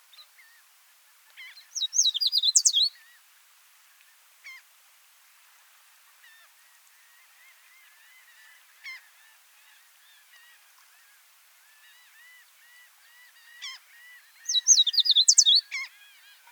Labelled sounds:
Mangrove Warbler (Setophaga petechia)
- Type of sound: song
- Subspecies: rhizophorae
- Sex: male
- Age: adult
- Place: Paredones, Ahome, Sinaloa, Mexico
- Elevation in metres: 0
- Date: 2020-04-18 09:00